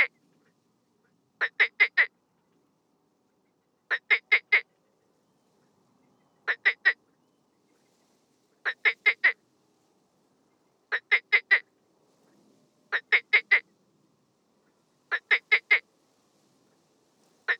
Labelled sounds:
Balkan frog (Pelophylax kurtmuelleri)
- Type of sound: advertisement call